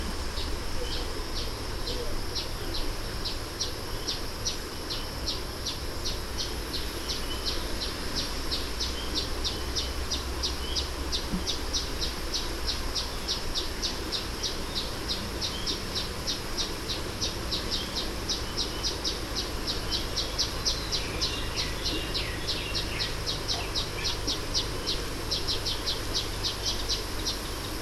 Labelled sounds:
Eastern Double-collared Sunbird (Cinnyris mediocris)
- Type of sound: alarm call, call
- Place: Naro Moru River Lodge, Kieni East, Nyeri County, Kenya
- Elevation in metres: 1900
- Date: 2022-11-15 17:00